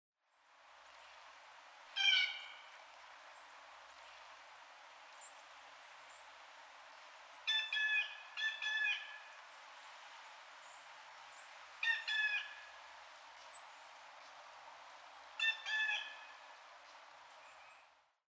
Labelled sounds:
Blue Jay (Cyanocitta cristata)
- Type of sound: call
- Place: Holla Bend National Wildlife Refuge, Arkansas, United States
- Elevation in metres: 90
- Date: 2013-01-24 10:17